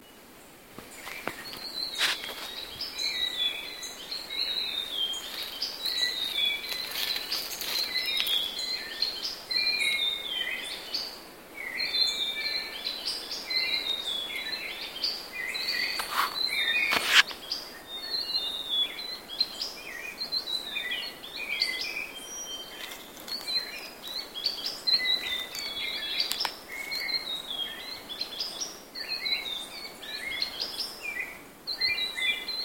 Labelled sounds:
Grey-throated Leaftosser (Sclerurus albigularis)
- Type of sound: call
- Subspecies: canigularis
- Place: Reserva Forestal De Fortuna, Gualaca, Chiriqui, Panama
- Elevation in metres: 1300
- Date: 2013-04-01 16:00